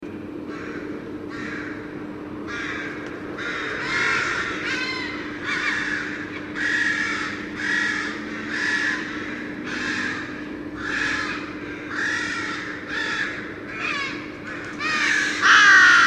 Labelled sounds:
Rook (Corvus frugilegus)
- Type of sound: begging call, call
- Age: juvenile
- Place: Lyon, Rhône, Auvergne-Rhône-Alpes, France
- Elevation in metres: 170
- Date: 2020-04-24 07:00
- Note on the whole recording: Jeunes au nid